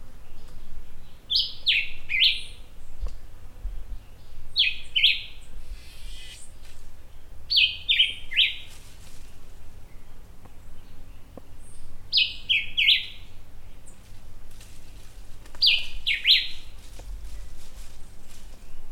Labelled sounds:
Black-whiskered Vireo (Vireo altiloquus)
- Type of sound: song